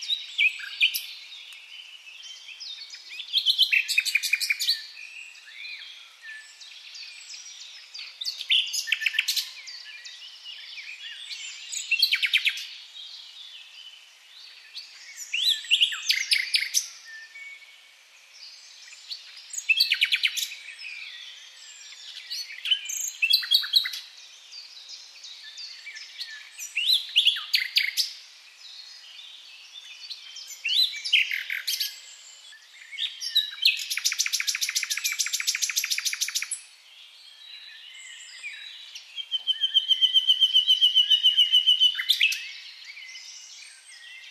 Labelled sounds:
Common Nightingale (Luscinia megarhynchos)
- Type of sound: song